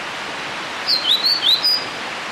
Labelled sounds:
Grey-headed Canary-flycatcher (Culicicapa ceylonensis)
- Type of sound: song
- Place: Ulu Kenas, Manong, Kuala Kangsar, Perak, Malaysia
- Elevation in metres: 110
- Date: 2013-08-31 08:30